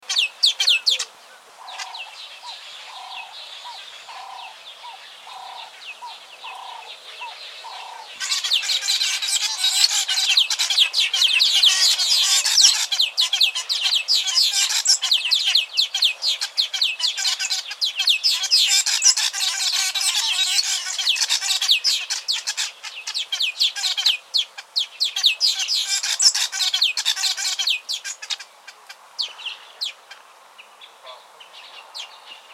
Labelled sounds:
Cape Weaver (Ploceus capensis)
- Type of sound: call, song
- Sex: male
- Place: Ebb & Flo area, Wilderness National Park, South Cape DC, Western Cape, South Africa
- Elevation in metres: 20
- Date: 2019-11-15 16:31
- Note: Male at unfinished nest